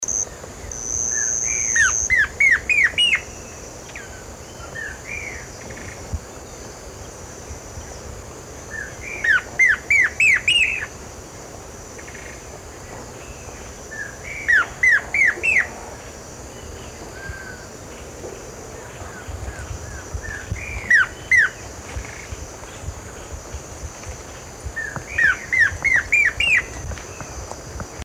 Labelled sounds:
Riparian Antbird (Cercomacroides fuscicauda)
- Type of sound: duet
- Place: Napo: Tena, Ecuador
- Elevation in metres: 500
- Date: 1996-08-28